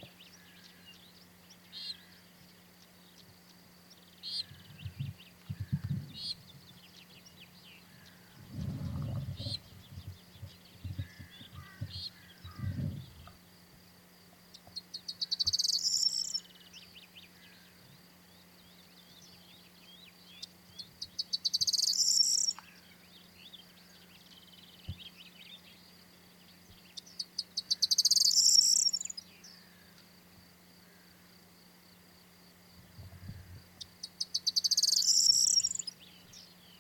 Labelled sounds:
Corn Bunting (Emberiza calandra)